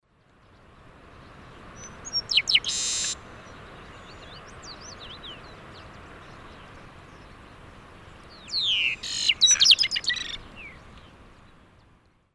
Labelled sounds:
Peruvian Meadowlark (Leistes bellicosus)
- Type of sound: song
- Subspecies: bellicosa
- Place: Manabí: Pedernales, Ecuador
- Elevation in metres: 30
- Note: Moore et al. 2013: Bird Sounds of Ecuador DVD Perched and in display flight